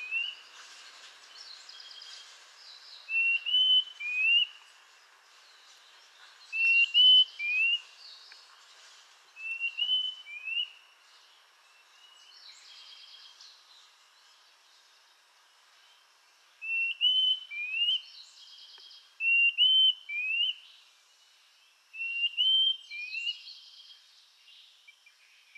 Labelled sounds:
Greater Pewee (Contopus pertinax)